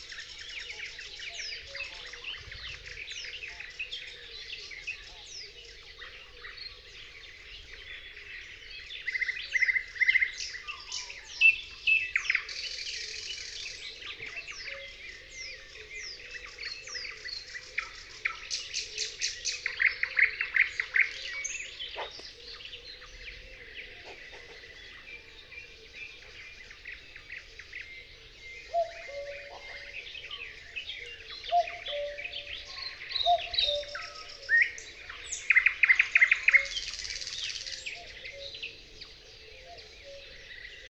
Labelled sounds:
Common Cuckoo (Cuculus canorus)
- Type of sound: song